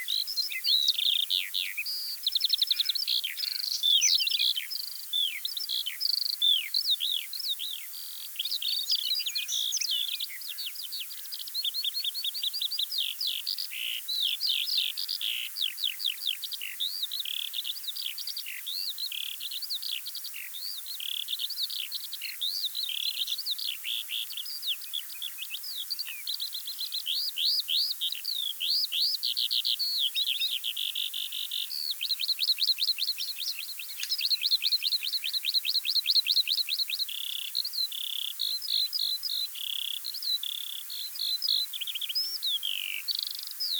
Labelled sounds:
Eurasian Skylark (Alauda arvensis)
- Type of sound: song